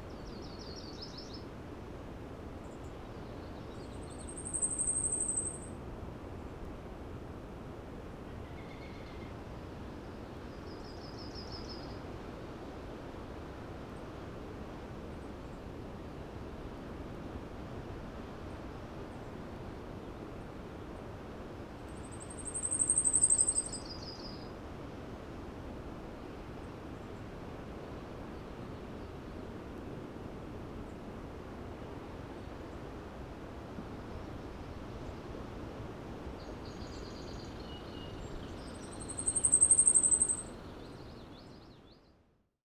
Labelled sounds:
Blackpoll Warbler (Setophaga striata)
- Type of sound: song